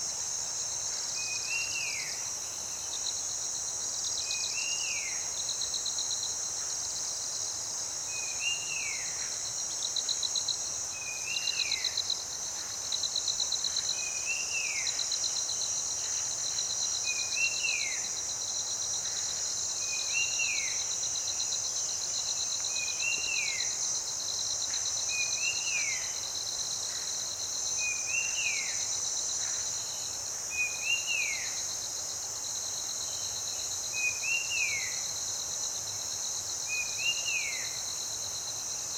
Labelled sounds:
Brown-capped Babbler (Pellorneum fuscocapillus)
- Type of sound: song